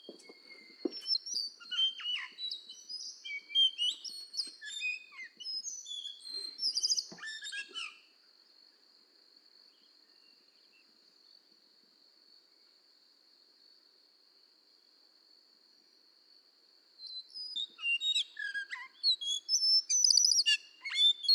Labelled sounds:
Blue Whistling Thrush (Myophonus caeruleus)
- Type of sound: dawn song, song
- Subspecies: caeruleus
- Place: Pak Sha O, Sai Kung District, New Territories, Hong Kong, China
- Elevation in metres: 70
- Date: 2019-11-06 06:00
- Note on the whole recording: Evergreen secondary broadleaf woodland village area. Normalised, 8dB NR